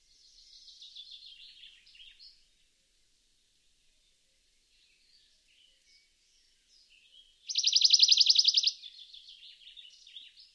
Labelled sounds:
Western Bonelli's Warbler (Phylloscopus bonelli)
- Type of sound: song